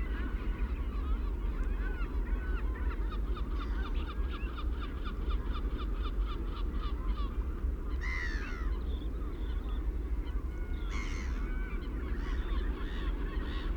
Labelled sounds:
Black-headed Gull (Chroicocephalus ridibundus)